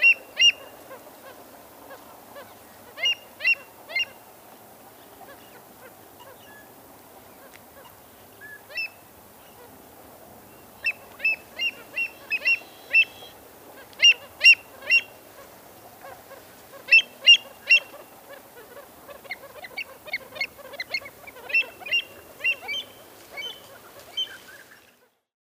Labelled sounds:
American Avocet (Recurvirostra americana)
- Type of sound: call